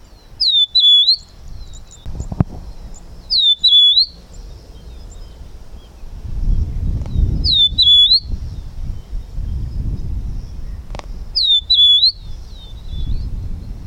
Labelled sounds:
Rufous-naped Lark (Mirafra africana)
- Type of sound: call